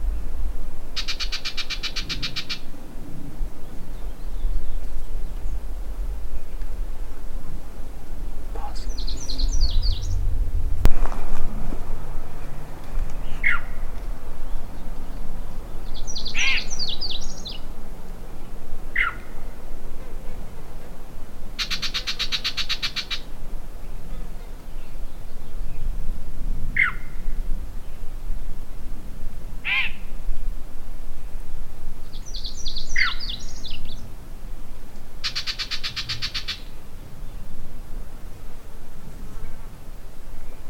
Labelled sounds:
Yellow-breasted Chat (Icteria virens)
- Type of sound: song